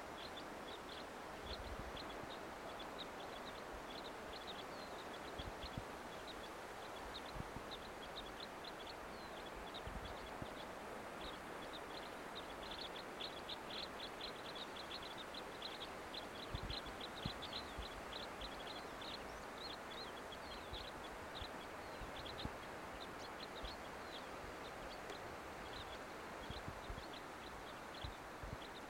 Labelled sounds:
Red Crossbill (Loxia curvirostra)
- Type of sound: flight call